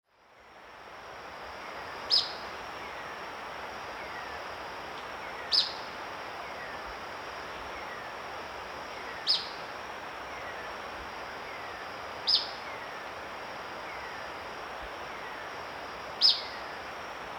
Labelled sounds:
Ornate Flycatcher (Myiotriccus ornatus)
- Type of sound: song
- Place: Aguas Verdes, San Martin, Peru
- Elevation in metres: 1000